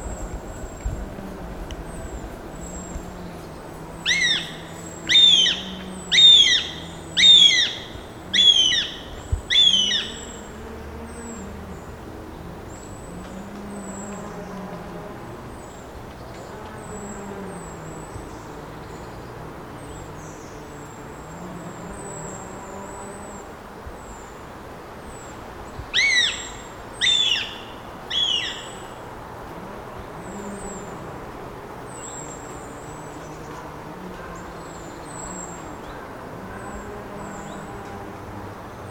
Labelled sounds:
Northern Goshawk (Accipiter gentilis)